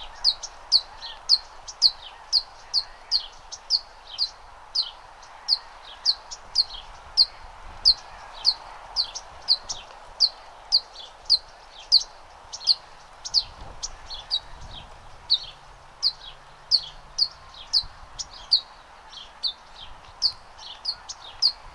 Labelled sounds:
Abert's Towhee (Melozone aberti)
- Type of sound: call